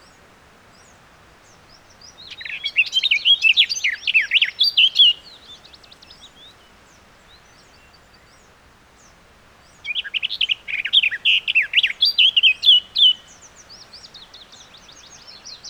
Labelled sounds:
Garden Warbler (Sylvia borin)